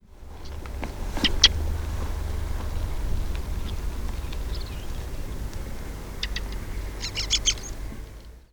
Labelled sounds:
Ring Ouzel (Turdus torquatus)
- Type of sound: call
- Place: Træna, Nordland, Norway
- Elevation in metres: 0
- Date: 2015-05-21 10:30